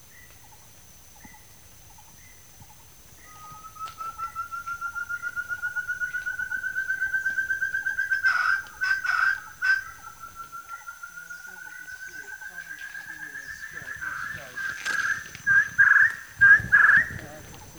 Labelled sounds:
Ferruginous Partridge (Caloperdix oculeus)
- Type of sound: song